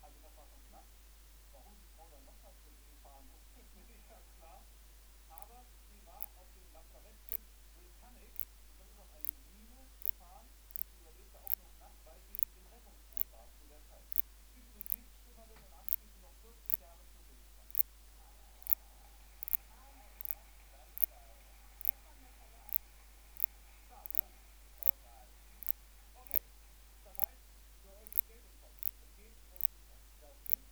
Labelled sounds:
Mediterranean Katydid (Phaneroptera nana)
- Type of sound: calling song
- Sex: male
- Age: adult
- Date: 2018-08-01 22:12
- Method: studio recording